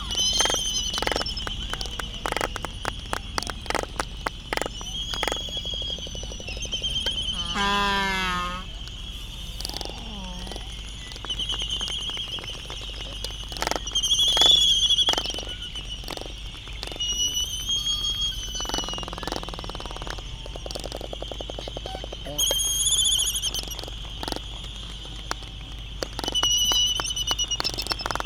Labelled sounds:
Laysan Albatross (Phoebastria immutabilis)